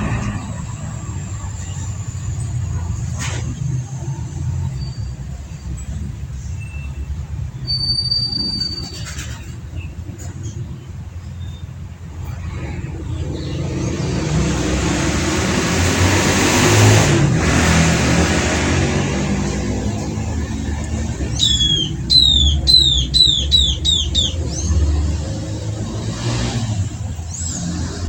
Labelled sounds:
Southern Beardless Tyrannulet (Camptostoma obsoletum)